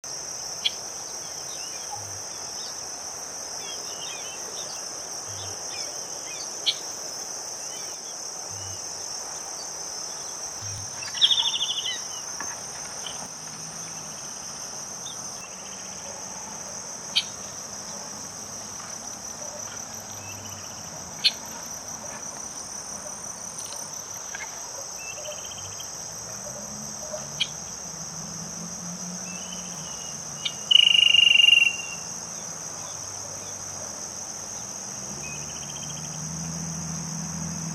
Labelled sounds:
Scarlet-headed Blackbird (Amblyramphus holosericeus)
- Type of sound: song
- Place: Florianópolis, Santa Catarina, Brazil
- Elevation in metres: 240
- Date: 2018-04-13 7:31